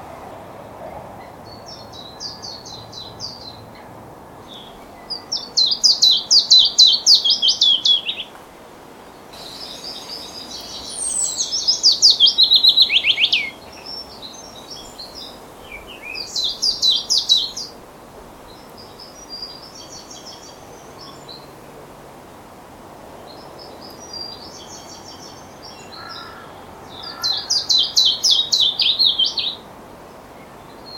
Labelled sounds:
Willow Warbler (Phylloscopus trochilus)
- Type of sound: aberrant